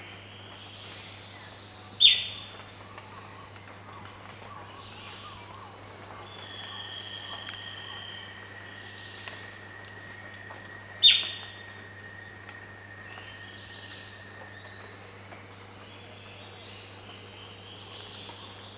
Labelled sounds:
Rufous-capped Antthrush (Formicarius colma)
- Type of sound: call